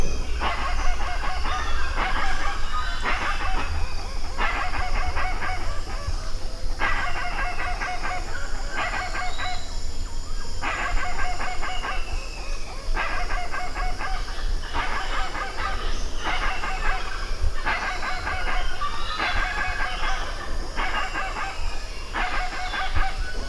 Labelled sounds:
White-crested Guan (Penelope pileata)
- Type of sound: song
- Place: Vitória do Xingu, Pará, Brazil
- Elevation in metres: 90
- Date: 2021-10-31 08:00